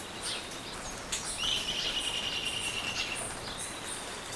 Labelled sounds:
Short-crested Flycatcher (Myiarchus ferox)
- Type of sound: song
- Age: adult
- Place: São Sebastião, Praia da Juréia São Paulo-SP Brasil, Brazil
- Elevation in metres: 10
- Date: 2022-09-28 6:44
- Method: in the hand